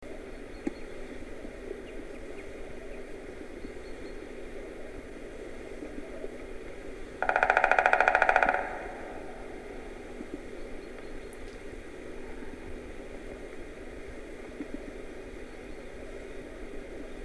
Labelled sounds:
Eurasian Three-toed Woodpecker (Picoides tridactylus)
- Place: Ruthagsskogens naturreservat, Fänsjöarna, Uppland, Sweden
- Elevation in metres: 25
- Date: 1974-03-30 07:00